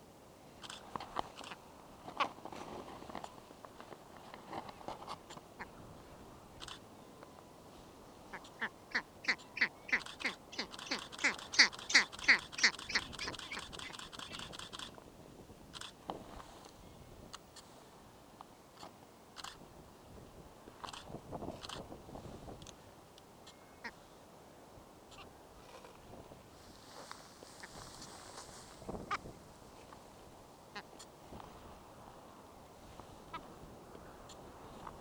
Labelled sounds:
Great Skua (Stercorarius skua)